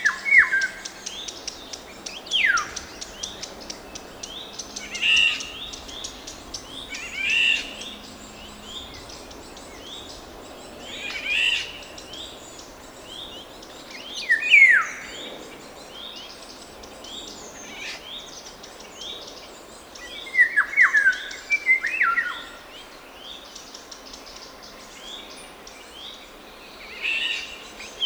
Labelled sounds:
Eurasian Golden Oriole (Oriolus oriolus)